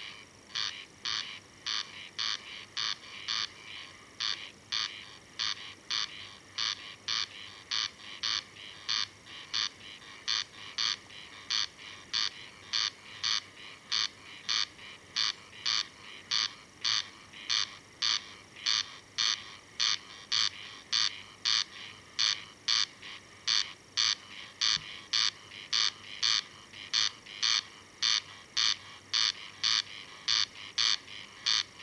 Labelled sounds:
Corn Crake (Crex crex)
- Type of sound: song